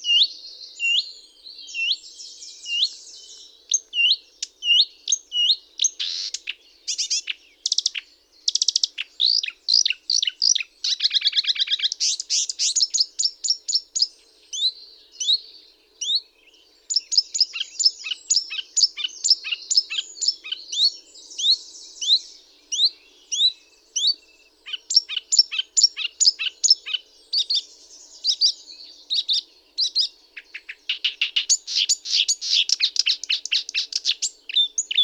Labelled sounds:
Marsh Warbler (Acrocephalus palustris)
- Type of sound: song